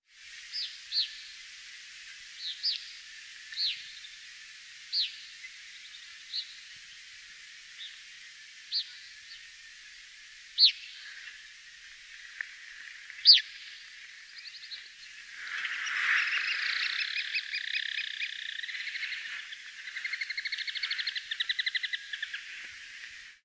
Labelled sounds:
Dark-winged Miner (Geositta saxicolina)
- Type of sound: song
- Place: Pomacocha Lake, Junín, Peru
- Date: 2008-08-08 06:45
- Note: ID certainty 100%. (Archiv. tape 539 side A track 15 seq. A)